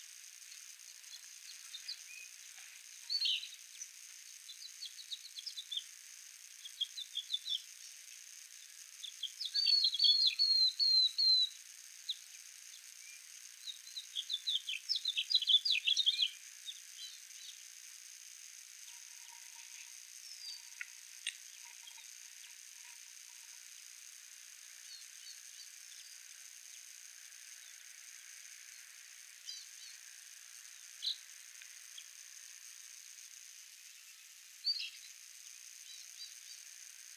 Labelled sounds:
Northern Beardless Tyrannulet (Camptostoma imberbe)
- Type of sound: call, song
- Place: Topolobampo, Ahome, Sinaloa, Mexico
- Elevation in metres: 40
- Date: 2020-04-20 07:30